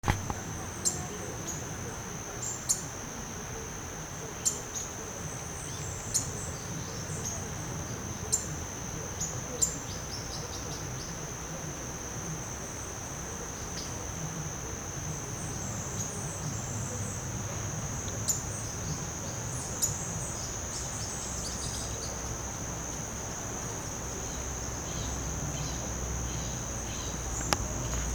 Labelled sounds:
Steely-vented Hummingbird (Saucerottia saucerottei)
- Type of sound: call
- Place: Jericó, Antioquia, Colombia
- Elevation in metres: 1500
- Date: 2012-01-11 16:40